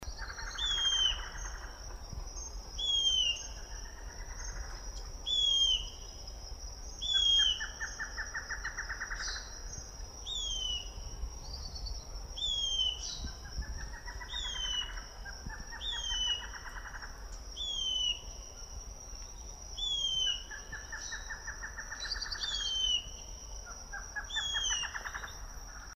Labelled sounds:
Unicolored Antwren (Myrmotherula unicolor)
- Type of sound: call
- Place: Parque Natural Municipal de Nova Iguaçu, Brazil
- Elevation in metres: 280
- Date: 2009-04-05 08:15